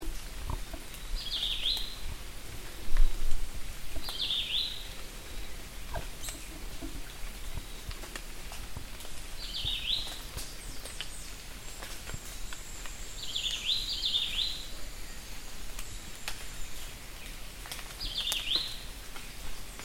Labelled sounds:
Rufous-naped Greenlet (Pachysylvia semibrunnea)
- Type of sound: song
- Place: Sabanalarga, Antioquia, Colombia
- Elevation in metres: 1000
- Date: 2017-06-15 09:30